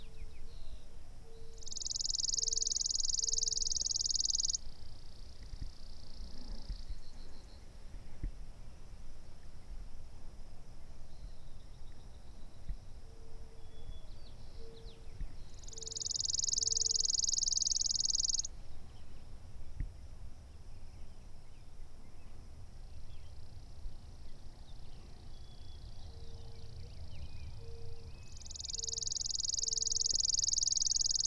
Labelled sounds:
Chipping Sparrow (Spizella passerina)
- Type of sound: song
- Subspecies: arizonae
- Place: Carman Valley, Sierra County, California, United States
- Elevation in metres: 1520
- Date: 2010-06-14 08:10
- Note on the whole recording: singing from a Jeffrey Pine in the middle of a sage patch in the meadow